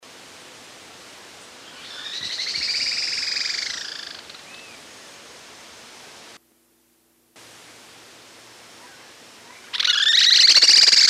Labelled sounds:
Yellow-chinned Spinetail (Certhiaxis cinnamomeus)
- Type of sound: call, duet
- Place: Rio Araguaia, Parque Estadual do Cantão, Pium, Tocantins, Brazil
- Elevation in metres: 160
- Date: 1999-08-29 8:10
- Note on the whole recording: DCB 268-4, natural and after play-back